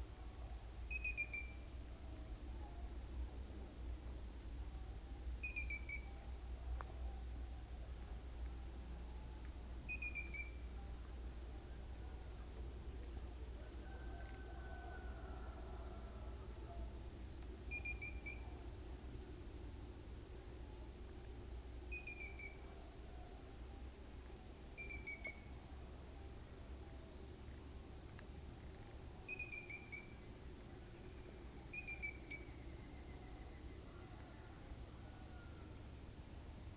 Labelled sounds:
'Maranhao-Piaui' Pygmy Tyrant (Myiornis sp)